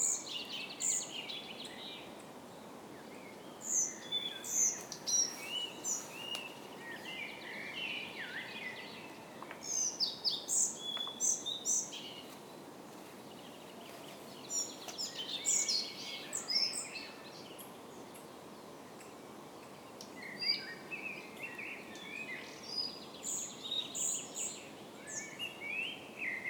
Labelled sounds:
Collared Flycatcher (Ficedula albicollis)